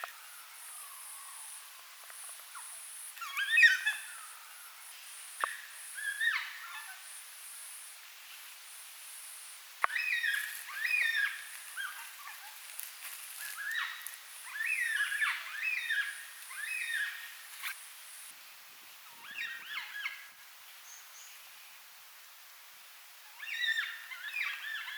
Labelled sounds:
Baudin's Black Cockatoo (Zanda baudinii)
- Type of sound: call
- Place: Lake Muir, Shire of Manjimup, Western Australia, Australia
- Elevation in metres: 180
- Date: 2018-12-05 11:00
- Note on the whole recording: Group of 5 individuals arriving overhead in trees, about 15 meters above ground. Calling to each other and moving around high branches before flying to a nearby tree